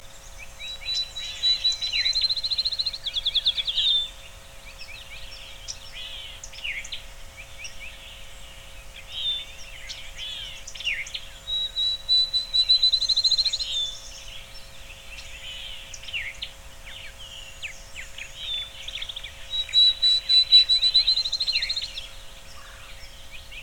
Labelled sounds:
Field Sparrow (Spizella pusilla)
- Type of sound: song
- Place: Devil Den's SP, AR, United States
- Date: 1999-04-23 07:00
- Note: ID certainty 100%. (Archiv. tape 74 side B track 30 seq. B)